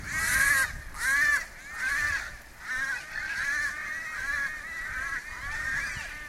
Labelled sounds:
Cuban Palm Crow (Corvus minutus)
- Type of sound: call
- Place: 3km south of Najasa, Camaguey, Cuba
- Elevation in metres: 123
- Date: 2010-12-07 17:46
- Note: calls in flight